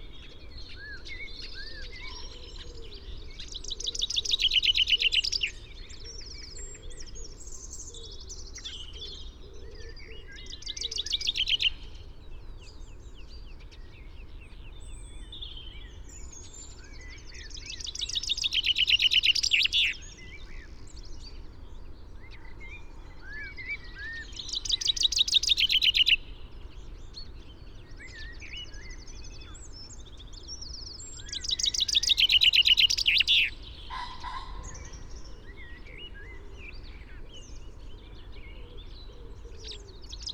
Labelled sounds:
Common Chaffinch (Fringilla coelebs)
- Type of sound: song